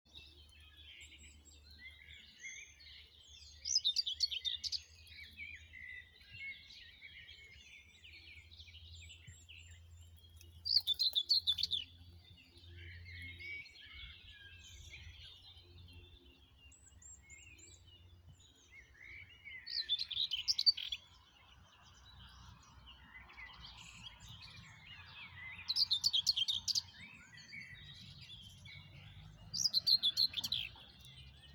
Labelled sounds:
Common Whitethroat (Curruca communis)
- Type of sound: song
- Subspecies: communis
- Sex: male
- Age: adult
- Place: Lèves, Eure-et-Loir, Centre-Val de Loire, France
- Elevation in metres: 120
- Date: 2021-05-30 13:11
- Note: Individu chanteur présent sur le lieu depuis plusieurs jours, la fauvette grisette est difficilement observable sur temps allongé. Elle est activé, farouche et vie dans des buissons plus ou moins épais